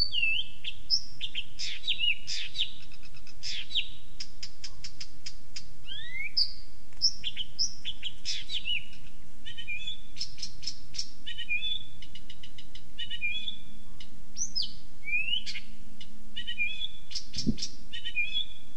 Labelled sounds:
Blyth's Reed Warbler (Acrocephalus dumetorum)
- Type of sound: song